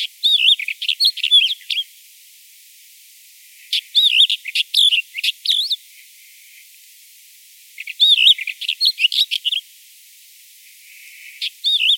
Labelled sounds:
Black Wheatear (Oenanthe leucura)
- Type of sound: song